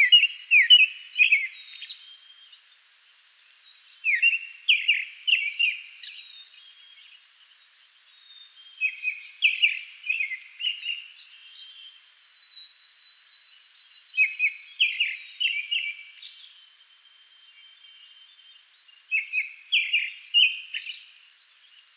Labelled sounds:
American Robin (Turdus migratorius)
- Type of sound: song